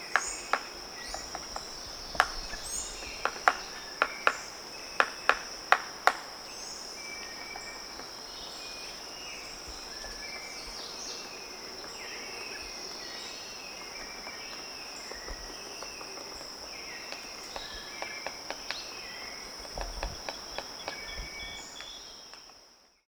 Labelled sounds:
Hairy Woodpecker (Leuconotopicus villosus)
- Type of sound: feeding knocks